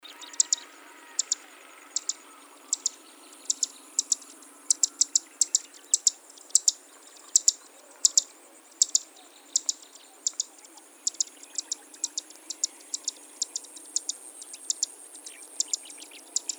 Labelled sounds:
Zitting Cisticola (Cisticola juncidis)
- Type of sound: flight call, song
- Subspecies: tinnabulans
- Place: Cambodia Phnom Krom Marsh, nr Siem Reap, Cambodia
- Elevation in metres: 10
- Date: 2013-03-13 06:45